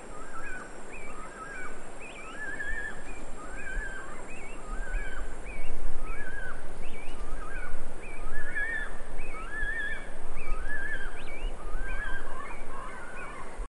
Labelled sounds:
Red-throated Piping Guan (Pipile cujubi)
- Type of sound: call